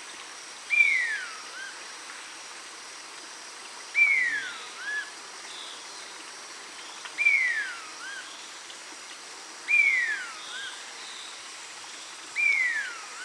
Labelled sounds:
Dusky-tailed Flatbill (Ramphotrigon fuscicauda)
- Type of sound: call